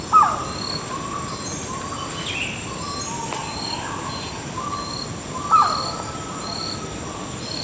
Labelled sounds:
Malayan Banded Pitta (Hydrornis irena)
- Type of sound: song
- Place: Taman Negara, Pahang, Malaysia
- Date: 2019-04-18 11:13